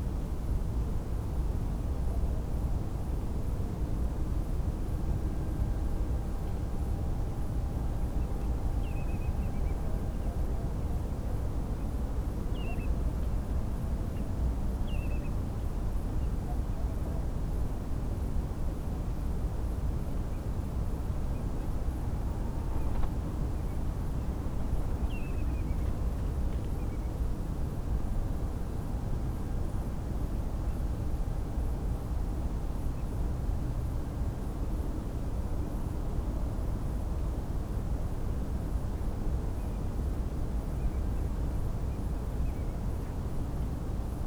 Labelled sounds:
Common Redshank (Tringa totanus)
- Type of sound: nocturnal flight call